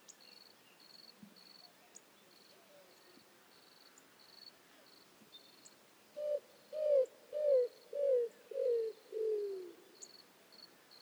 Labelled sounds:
Greater Roadrunner (Geococcyx californianus)
- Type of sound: song